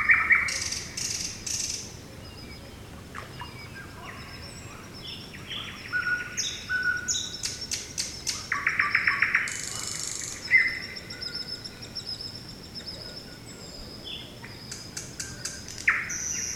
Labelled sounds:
Thrush Nightingale (Luscinia luscinia)
- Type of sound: song